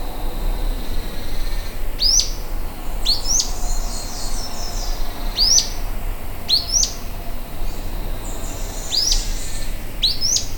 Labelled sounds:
Grey-bellied Spinetail (Synallaxis cinerascens)
- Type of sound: song